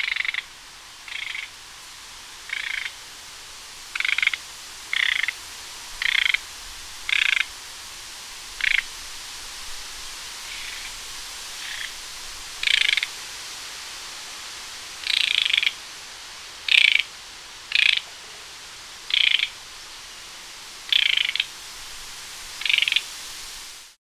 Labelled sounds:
Great Reed Warbler (Acrocephalus arundinaceus)
- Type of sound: alarm call